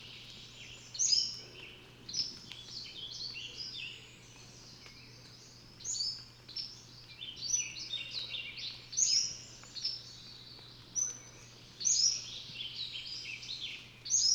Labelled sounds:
Pacific-slope Flycatcher (Empidonax difficilis)
- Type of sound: song
- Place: John Prince Research Forest, Canada
- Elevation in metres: 750
- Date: 2022-06-09 05:30